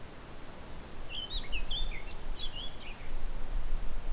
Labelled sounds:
Eurasian Blackcap (Sylvia atricapilla)
- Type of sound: song
- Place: Drachten, Smallingerland, Friesland, Netherlands
- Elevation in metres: 0
- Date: 2023-04-23 00:30